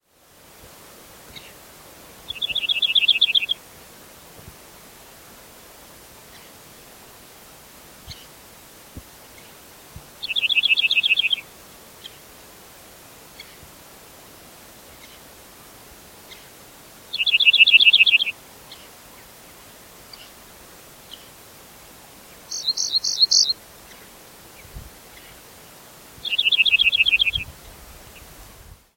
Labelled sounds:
Rock Wren (Salpinctes obsoletus)
- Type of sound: song
- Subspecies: obsoletus
- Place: Montezuma Creek Canyon, San Juan County, Utah, United States
- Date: 2011-04-02 17:03